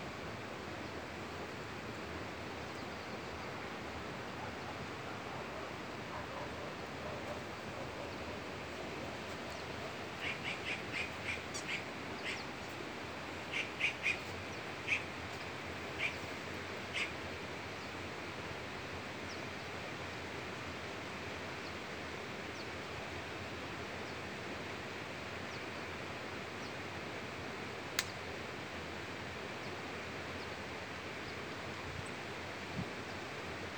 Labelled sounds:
Northern Mountain Cacique (Cacicus leucoramphus)
- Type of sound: song